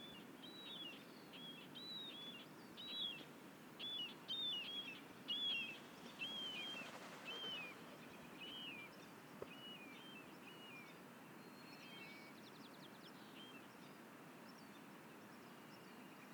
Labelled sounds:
Marbled Murrelet (Brachyramphus marmoratus)